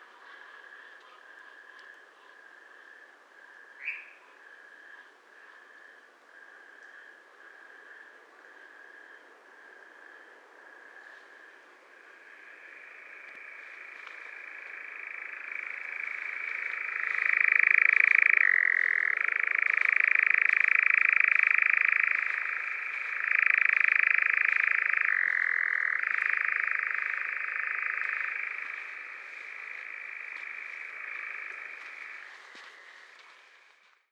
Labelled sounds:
European Nightjar (Caprimulgus europaeus)